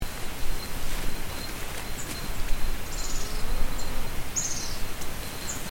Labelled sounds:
Agile Tit-Tyrant (Uromyias agilis)
- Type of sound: song
- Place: Reserva Guaquira, Vereda Pueblo Nuevo, Ubaque, Cundinamarca, Colombia
- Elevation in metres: 2800
- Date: 2017-03-19 15:00
- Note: Final cut of male in XC406057